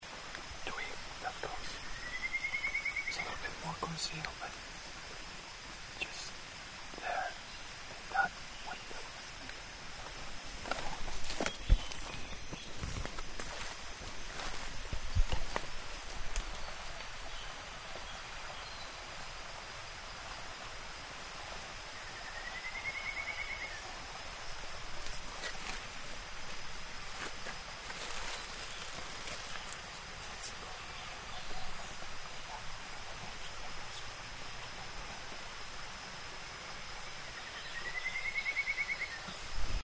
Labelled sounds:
Rusty-breasted Antpitta (Grallaricula ferrugineipectus)
- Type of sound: song
- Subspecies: ferrugineipectus
- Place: El Campano, above Minca, Santa Marta Mountains, Colombia
- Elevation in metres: 1350
- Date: 2013-05-19 09:00